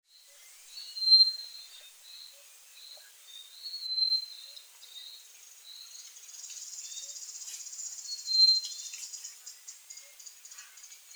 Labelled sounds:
Jameson's Wattle-eye (Platysteira jamesoni)
- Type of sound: song
- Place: Kirimia, Semuliki National Park, Bundibugyo, Western Region, Uganda
- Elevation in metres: 700
- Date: 2015-03-07 15:48
- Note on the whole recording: Singing from multiples branches at mid-level. Habitat: primary evergreen forest